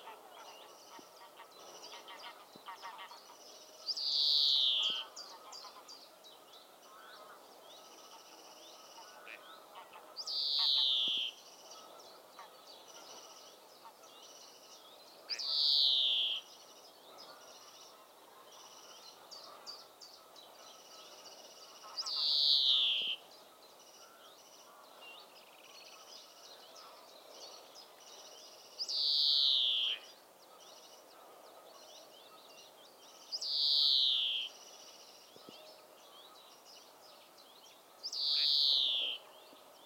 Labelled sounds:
European Greenfinch (Chloris chloris)
- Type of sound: song